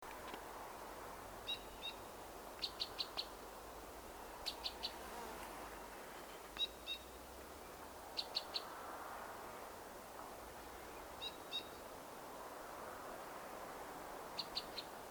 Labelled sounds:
Two-barred Crossbill (Loxia leucoptera)
- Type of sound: flight call, trumpet call
- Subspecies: bifasciata
- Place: Shetland Islands, Scotland, United Kingdom
- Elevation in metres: 20
- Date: 2017-07-22 12:00